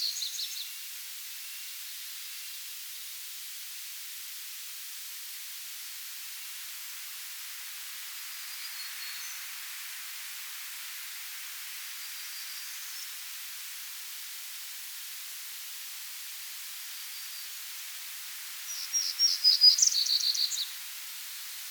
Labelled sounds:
Townsend's Warbler (Setophaga townsendi)
- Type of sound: song